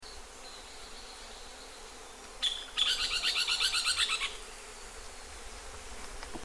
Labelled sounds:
White-spotted Woodpecker (Veniliornis spilogaster)
- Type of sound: song
- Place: Forestal Belga (Cruce Caballero), San Pedro, Misiones, Argentina
- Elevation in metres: 420
- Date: 2019-10-13 09:00
- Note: BLL521-48 "AVES ARGENTINAS/AOP Inventario Fauna"